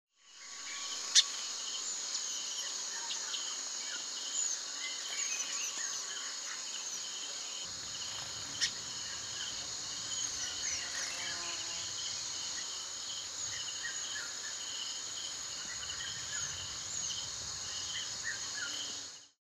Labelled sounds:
Bates's Sunbird (Cinnyris batesi)
- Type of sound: call
- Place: Mad Man's crossing, Jimbe drainage, North-western province, Zambia
- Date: 2019-09-22 17:30